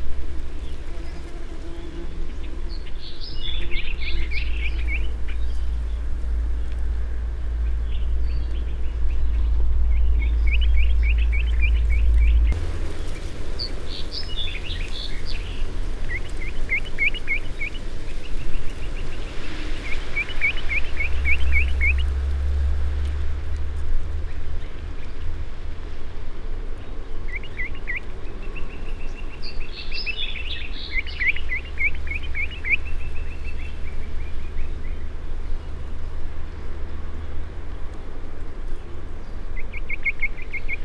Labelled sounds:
Eastern Rock Nuthatch (Sitta tephronota)
- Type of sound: song
- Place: Isikli, SE Turkey N 36 13' 56'' E 33 41' 17'', Turkey
- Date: 2002-06-18 10:10